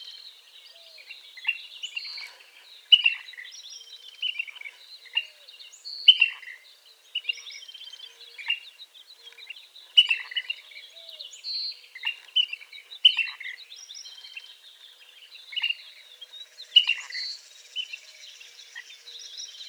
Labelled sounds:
Ash-throated Flycatcher (Myiarchus cinerascens)
- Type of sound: dawn song